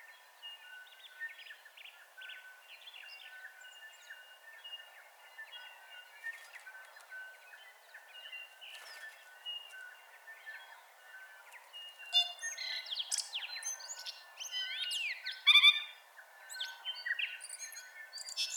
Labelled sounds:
Tui (Prosthemadera novaeseelandiae)